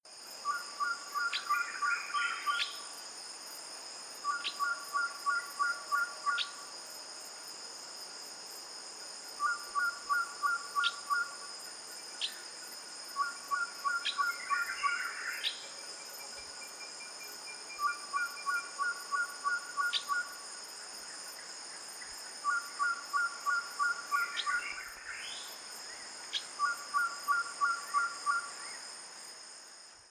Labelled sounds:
White-spotted Flufftail (Sarothrura pulchra)
- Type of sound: song
- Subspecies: pulchra
- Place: Parc National de la Forêt du Banco, Abidjan, Ivory Coast
- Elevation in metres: 30
- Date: 2017-12-10 07:30